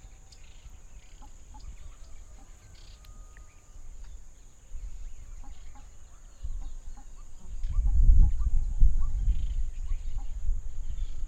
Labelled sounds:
Black Bittern (Ixobrychus flavicollis)
- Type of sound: call